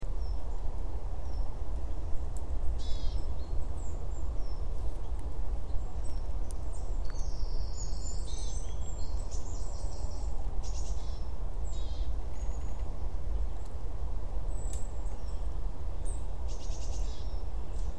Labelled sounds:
Willow Tit (Poecile montanus)
- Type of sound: call
- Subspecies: kleinschmidti
- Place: Bagmere Nature Reserve, Cheshire, United Kingdom
- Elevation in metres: 80
- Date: 2018-02-22 12:30